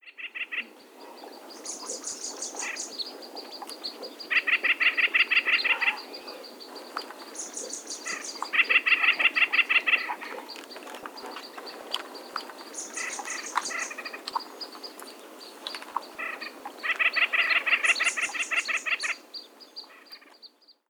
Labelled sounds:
White-breasted Nuthatch (Sitta carolinensis)
- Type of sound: song
- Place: Gila National Forest (near Winston), Sierra County, New Mexico, United States
- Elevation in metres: 2300
- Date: 2019-08-25 9:46
- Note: (Recorded with Marantz PMD 661, Sennheiser ME66 short shotgun microphone)